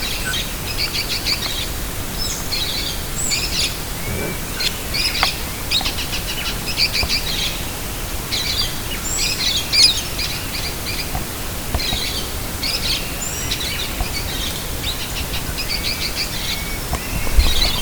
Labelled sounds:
Pileated Parrot (Pionopsitta pileata)
- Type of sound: flight call
- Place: FLONA de São Francisco de Paula, Rio Grande do Sul, Brazil
- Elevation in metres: 900
- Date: 2015-01-11 08:30